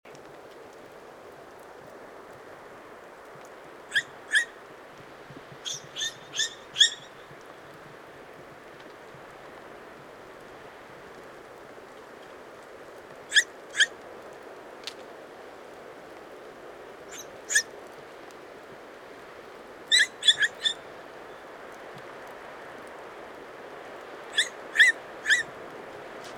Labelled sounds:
Long-eared Owl (Asio otus)
- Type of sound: alarm call, call, flight call, nocturnal flight call
- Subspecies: otus
- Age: adult
- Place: Drochaid Neithich, Highland, Scotland, United Kingdom
- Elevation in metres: 220
- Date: 2020-06-02 22:30
- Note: Adult alarm calls with juveniles present